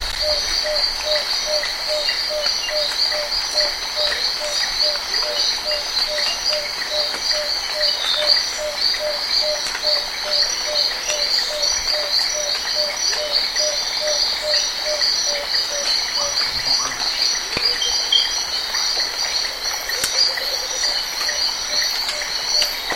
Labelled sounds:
Tawny-bellied Screech Owl (Megascops watsonii)
- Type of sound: song
- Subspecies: usta
- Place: Lago Lindo, San Martin, Peru
- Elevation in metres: 650
- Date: 2014-05-21 06:00